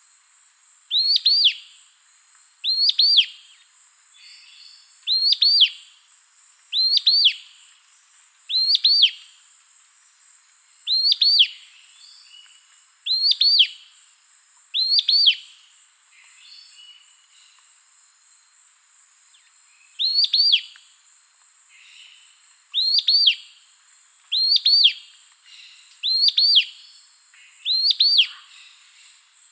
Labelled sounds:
Dot-backed Antbird (Hylophylax punctulatus)
- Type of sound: song